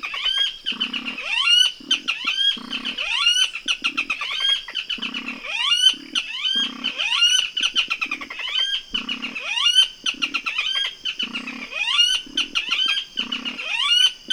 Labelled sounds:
Blackish Rail (Pardirallus nigricans)
- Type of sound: canto